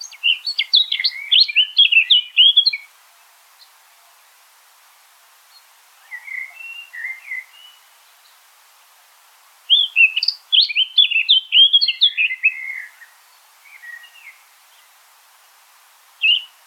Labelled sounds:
Eurasian Blackcap (Sylvia atricapilla)
- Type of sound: song